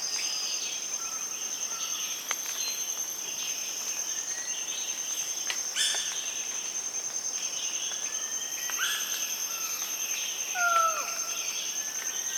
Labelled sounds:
Slaty-backed Forest Falcon (Micrastur mirandollei)
- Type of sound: song